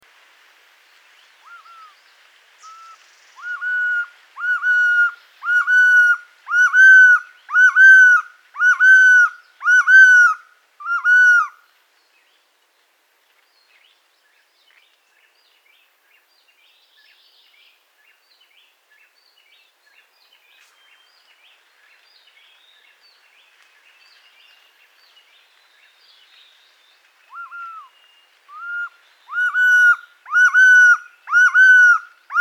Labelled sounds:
Golden-headed Quetzal (Pharomachrus auriceps)
- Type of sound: song
- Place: ACP Abra Patricia-Alto Nieva, San Martín, Peru
- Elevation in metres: 1950
- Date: 2010-01-03 07:00